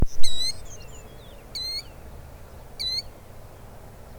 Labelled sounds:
Killdeer (Charadrius vociferus)
- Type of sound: alarm call, call
- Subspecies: vociferus
- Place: Topolobampo, Ahome, Sinaloa, Mexico
- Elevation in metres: 40
- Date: 2020-04-20 07:30